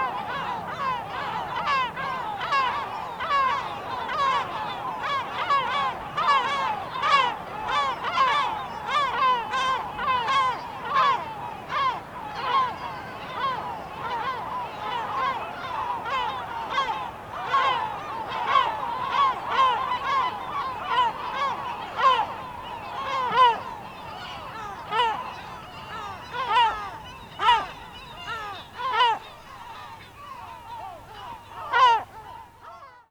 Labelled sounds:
Yellow-legged Gull (Larus michahellis)